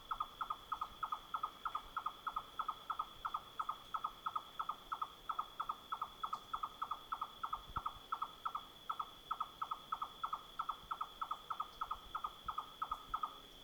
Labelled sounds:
Red-necked Nightjar (Caprimulgus ruficollis)
- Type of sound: song
- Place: Campolivar(Godella), Valencia, Comunidad Valenciana, Spain
- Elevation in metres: 70
- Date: 2020-07-02 2:00